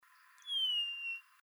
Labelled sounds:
Rosy-patched Bushshrike (Telophorus cruentus)
- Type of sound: song
- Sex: female
- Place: Douda, Djibouti
- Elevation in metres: 10
- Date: 2015-12-25 16:00
- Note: Highpass 1.00 kHz female singing alone after a vocal duet from a breeding pair in the vicinity